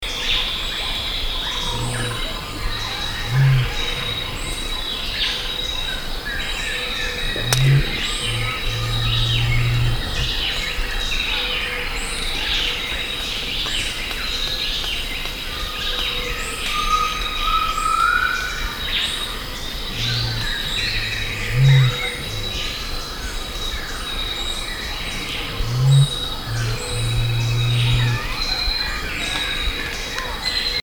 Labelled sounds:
Razor-billed Curassow (Mitu tuberosum)
- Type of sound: song
- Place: Dekma, Santa Cruz, Bolivia
- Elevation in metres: 220
- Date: 2017-09-13 06:00